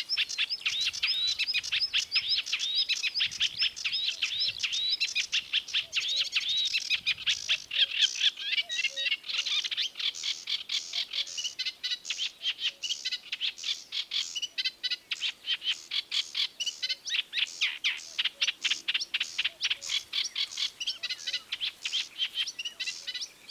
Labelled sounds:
Eurasian Reed Warbler (Acrocephalus scirpaceus)
- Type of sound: song